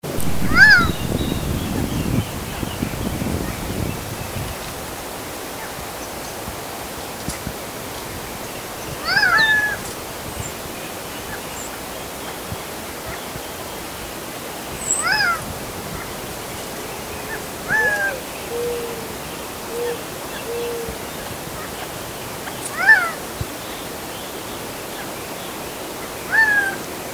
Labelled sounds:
Gambel's Quail (Callipepla gambelii)
- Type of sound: song
- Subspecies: gambelii
- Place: Henderson Bird Viewing Preserve, Henderson, Nevada, United States
- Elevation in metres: 400
- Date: 2009-03-05
- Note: Several birds here at the preserve